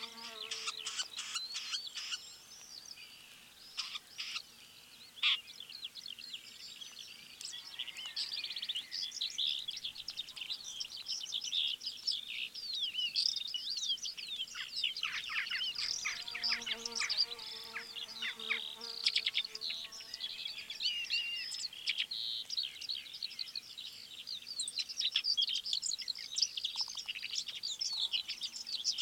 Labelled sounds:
Red-backed Shrike (Lanius collurio)